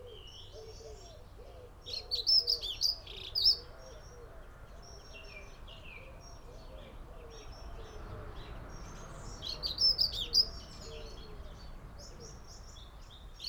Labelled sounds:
Dunnock (Prunella modularis)
- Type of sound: call